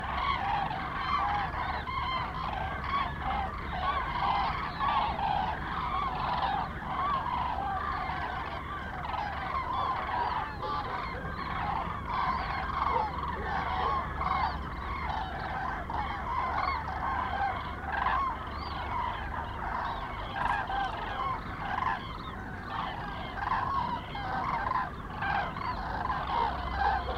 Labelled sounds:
Common Crane (Grus grus)
- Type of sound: nocturnal flight call
- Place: Saint-Junien, Haute-Vienne, Nouvelle-Aquitaine, France
- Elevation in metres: 220
- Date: 2021-10-27 20:06